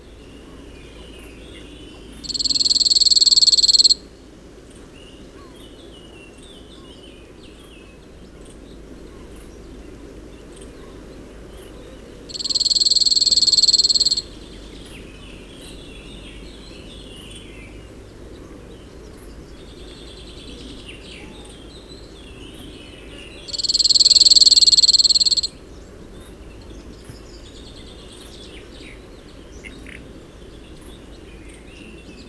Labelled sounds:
Cirl Bunting (Emberiza cirlus)
- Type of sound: song
- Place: Lago di Perotto, Magliano in Toscana, Grosseto, Italy
- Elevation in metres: 80
- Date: 2008-07-05 07:00